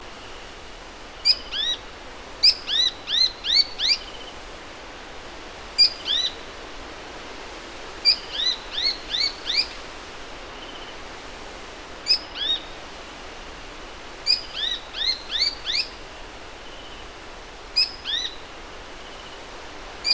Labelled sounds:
Stripe-breasted Spinetail (Synallaxis cinnamomea)
- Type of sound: song, long song
- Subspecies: bolivari
- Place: Cerro de Paja, Carabobo 1200 -, Venezuela
- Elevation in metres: 1600
- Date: 2002-08-09 06:00